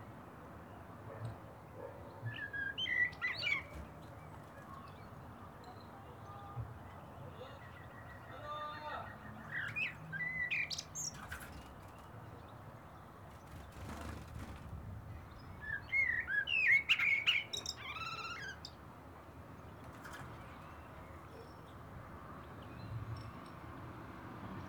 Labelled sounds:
Common Blackbird (Turdus merula)
- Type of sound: song